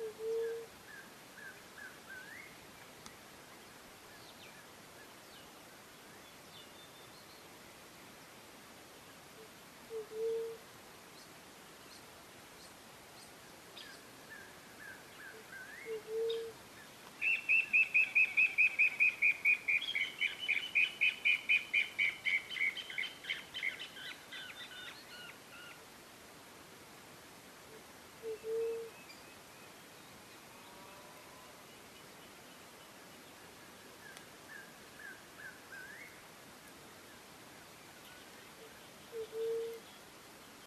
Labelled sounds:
White-tipped Dove (Leptotila verreauxi)
- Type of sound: song